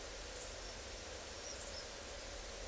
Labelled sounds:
Tree Pipit (Anthus trivialis)
- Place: la Ville Allio Plourhan, Côtes-d'Armor, Bretagne, France
- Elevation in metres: 80
- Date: 2022-08-26 02:30